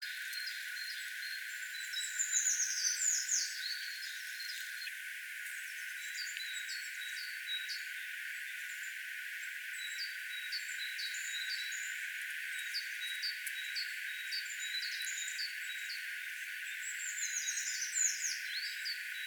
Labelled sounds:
Eurasian Treecreeper (Certhia familiaris)
- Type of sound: call, song
- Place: Cheboksary, gorod Cheboksary, Республика Чувашская - Чувашия, Russian Federation
- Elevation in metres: 190
- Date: 2014-03-14 12:30